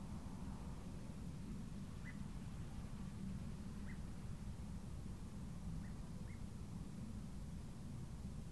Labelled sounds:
Common Ringed Plover (Charadrius hiaticula)
- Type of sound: nocturnal flight call
- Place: Kerlouan, France
- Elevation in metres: 10
- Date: 2023-05-03 00:00